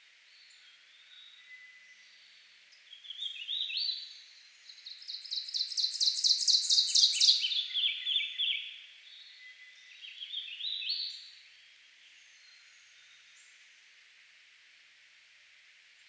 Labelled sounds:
Ovenbird (Seiurus aurocapilla)
- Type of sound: song